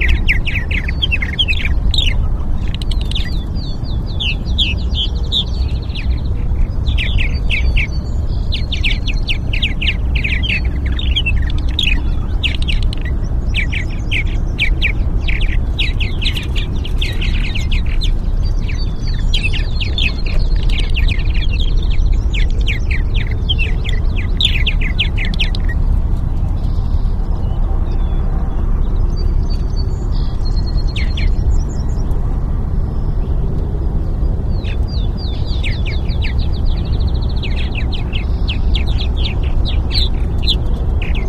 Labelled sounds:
Purple Martin (Progne subis)